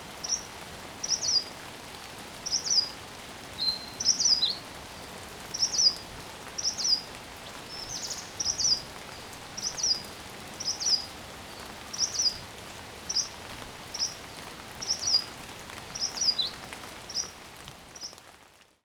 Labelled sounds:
Davison's Leaf Warbler (Phylloscopus intensior)
- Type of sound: call